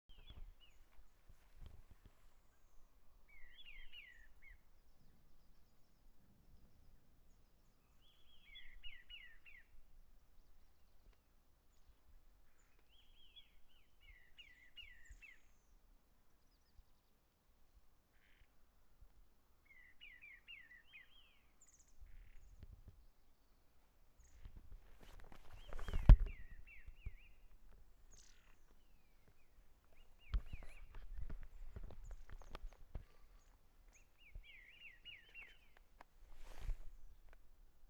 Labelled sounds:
Elliot's Laughingthrush (Trochalopteron elliotii)
- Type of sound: call
- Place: Shangrila Alpine Botanical Garden, Diqing, Yunnan, China
- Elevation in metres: 3300
- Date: 2023-05-05 10:00